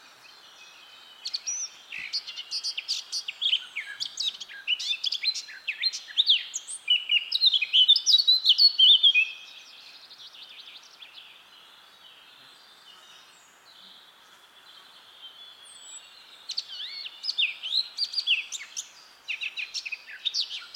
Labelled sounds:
Eurasian Blackcap (Sylvia atricapilla)
- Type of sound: song
- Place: Stolowe Mts. National Park, Kłodzko County, Lower Silesian Voivodeship, Poland
- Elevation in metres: 750
- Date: 2019-06-27 8:00